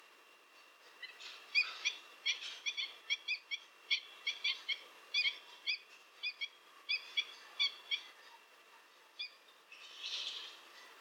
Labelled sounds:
Black-winged Stilt (Himantopus himantopus)
- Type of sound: nocturnal flight call
- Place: Plaça Vila VNG - Catalunya, Spain
- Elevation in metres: 20
- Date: 2021-06-21 01:14